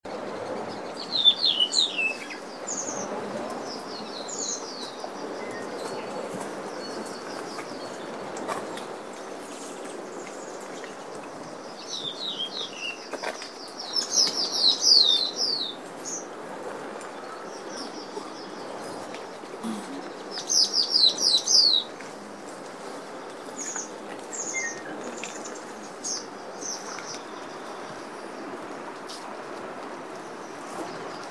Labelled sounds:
Whitehead (Mohoua albicilla)
- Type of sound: call, song
- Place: Tiritiri Matangi Island, New Zealand
- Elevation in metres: 60
- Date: 2018-11-28 07:30